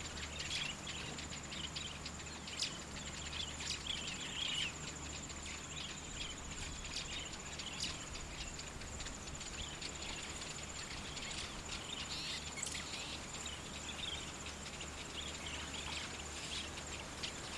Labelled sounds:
White-throated Bee-eater (Merops albicollis)